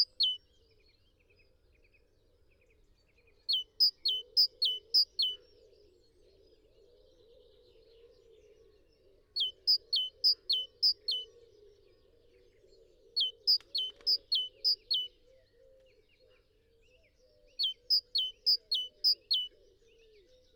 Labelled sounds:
Great Tit (Parus major)
- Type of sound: song